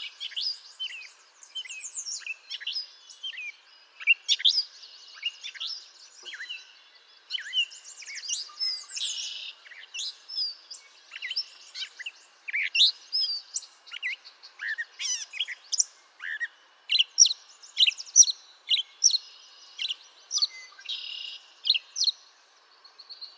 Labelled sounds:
Grey Catbird (Dumetella carolinensis)
- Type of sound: song